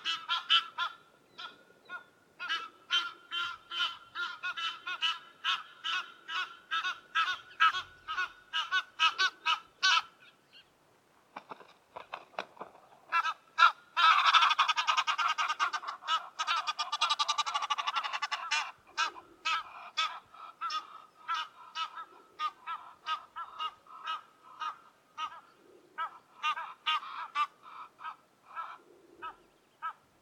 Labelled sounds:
Egyptian Goose (Alopochen aegyptiaca)
- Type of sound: flight call